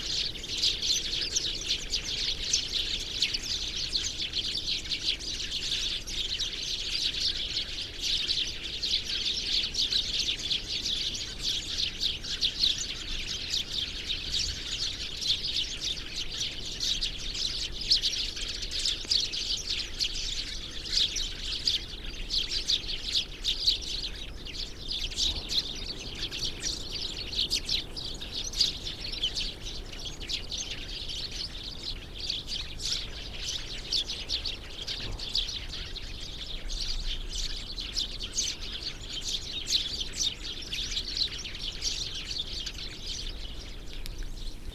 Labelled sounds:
Eurasian Tree Sparrow (Passer montanus)
- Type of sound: call